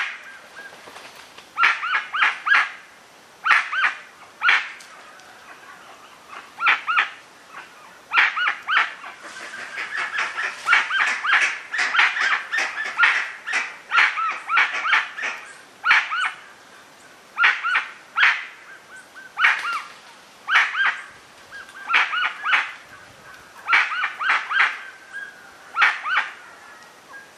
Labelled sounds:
Yungas Guan (Penelope bridgesi)